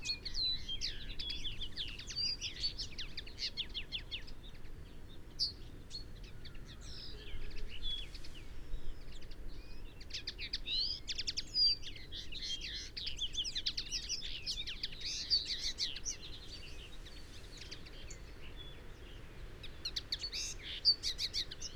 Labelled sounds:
Common Linnet (Linaria cannabina)
- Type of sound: call, flight call, song
- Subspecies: cannabina
- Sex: female, male
- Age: adult
- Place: Ryedale District (near West Lutton), North Yorkshire, England, United Kingdom
- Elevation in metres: 80
- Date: 2023-03-31 07:38
- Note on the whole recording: Linnet call ... song ... not edited ... background noise